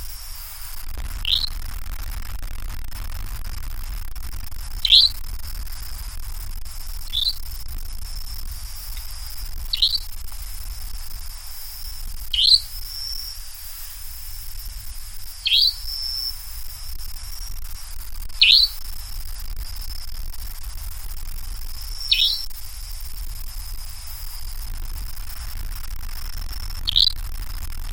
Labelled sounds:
Savanna Nightjar (Caprimulgus affinis)
- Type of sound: call
- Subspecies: timorensis
- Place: Roti Island, Indonesia
- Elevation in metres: 10
- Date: 2015-07-11 05:00
- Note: heavy wind I tried to filter out